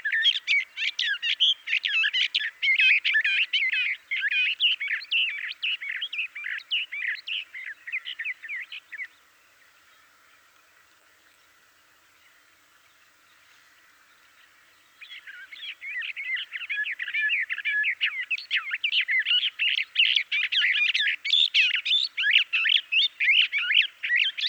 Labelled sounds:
Bendire's Thrasher (Toxostoma bendirei)
- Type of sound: song